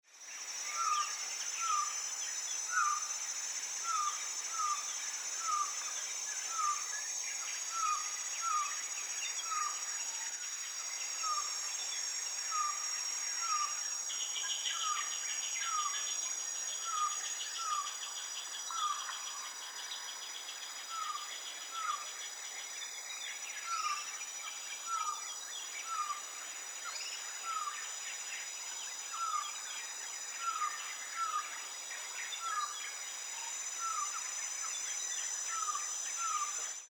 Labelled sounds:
Red-throated Alethe (Chamaetylas poliophrys)
- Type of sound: call
- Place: Mubwindi trail, Ruhija, Bwindi Impenetrable Forest, Uganda
- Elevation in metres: 2200
- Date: 2015-02-27 06:58
- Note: One (two?) individual calling from logs and low branches in open understorey. Habitat: primary montane forest